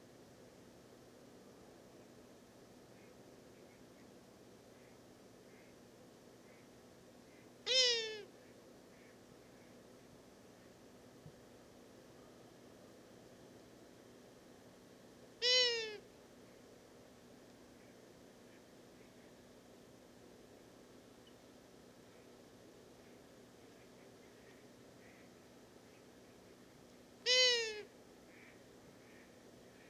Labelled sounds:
Long-eared Owl (Asio otus)